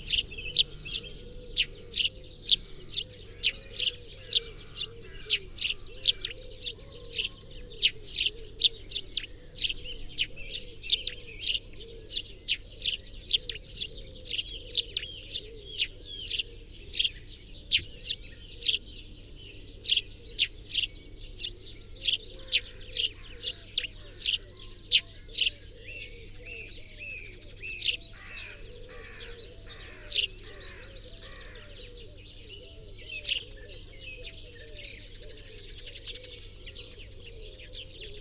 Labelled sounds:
Eurasian Tree Sparrow (Passer montanus)
- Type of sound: call